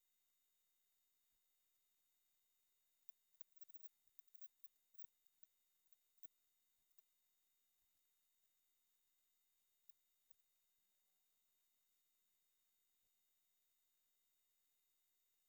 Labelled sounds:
Ligurian Alpine Bush-cricket (Anonconotus ligustinus)
- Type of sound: calling song
- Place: Arrondissement de Nice (near Tende), Alpes-Maritimes, Provence-Alpes-Côte d'Azur, France
- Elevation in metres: 2200
- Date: 2022-08-23 10:00